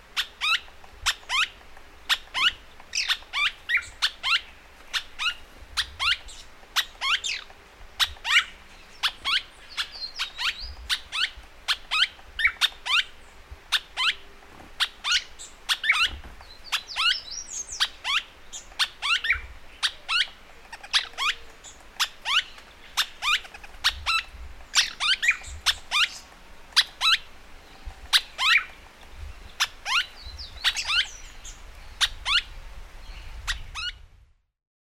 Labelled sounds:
White-eyed Foliage-gleaner (Automolus leucophthalmus)
- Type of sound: song